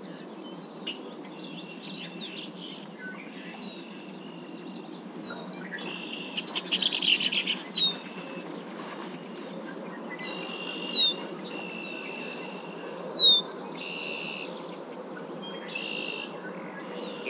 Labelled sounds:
Red-winged Blackbird (Agelaius phoeniceus)